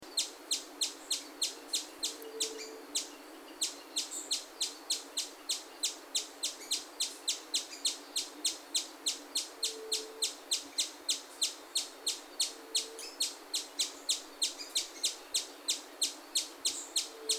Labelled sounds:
Sombre Hummingbird (Eupetomena cirrochloris)
- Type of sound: song
- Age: adult
- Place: Brotas, São Paulo, Brazil
- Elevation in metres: 600
- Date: 2020-07-15 09:00